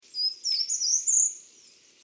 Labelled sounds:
Short-toed Treecreeper (Certhia brachydactyla)
- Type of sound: call
- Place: Gilze, Gilze en Rijen, Noord-Brabant, Netherlands
- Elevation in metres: 30
- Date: 2019-01-06 10:30